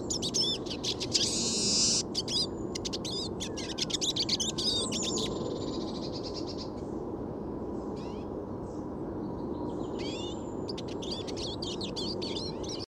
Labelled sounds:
Eurasian Siskin (Spinus spinus)
- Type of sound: song